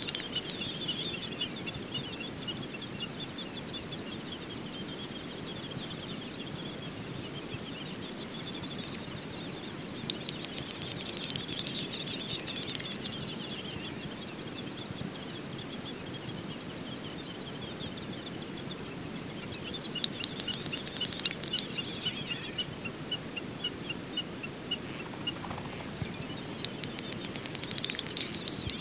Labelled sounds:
Great Snipe (Gallinago media)
- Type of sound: song